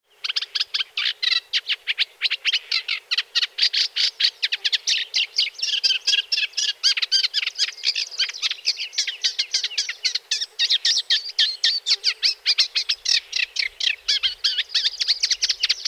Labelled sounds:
Eurasian Reed Warbler (Acrocephalus scirpaceus)
- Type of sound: song
- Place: Hornborgasjön, Västra Götalands län, Sweden
- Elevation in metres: 120
- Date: 1965-05-30 00:00